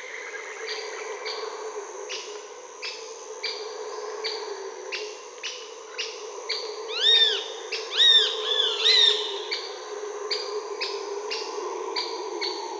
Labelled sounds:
Roadside Hawk (Rupornis magnirostris)
- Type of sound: song